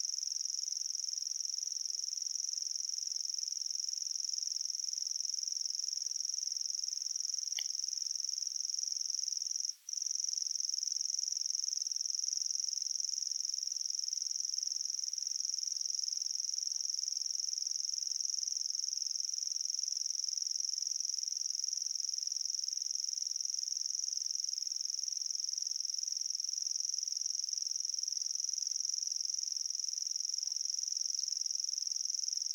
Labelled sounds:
Common Grasshopper Warbler (Locustella naevia)
- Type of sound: song